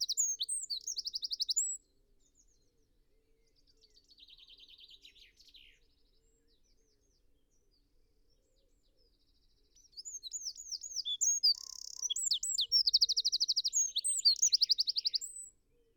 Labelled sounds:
Eurasian Wren (Troglodytes troglodytes)
- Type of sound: song